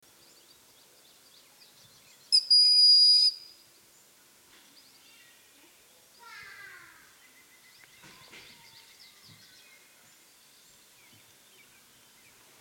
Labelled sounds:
Broad-winged Hawk (Buteo platypterus)
- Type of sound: call
- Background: Wood Thrush (Hylocichla mustelina)
- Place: Wild River State Park, Chisago County, Minnesota, United States
- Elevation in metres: 260
- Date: 2014-05-09 19:30
- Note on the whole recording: Calling from on or near nest (we didn't discover the existence of the nest until the next day, but the call was coming from the general vicinity of the nest). Recorded with homemade parabolic reflector and Olympus LS-10S. Minor filtering of low frequencies, and one short segment of talking deleted. Some human background noise remains